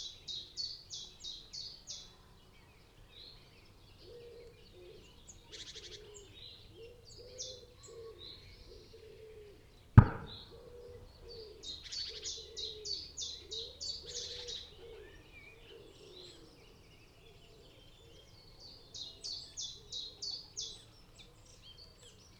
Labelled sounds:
Common Chiffchaff (Phylloscopus collybita)
- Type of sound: song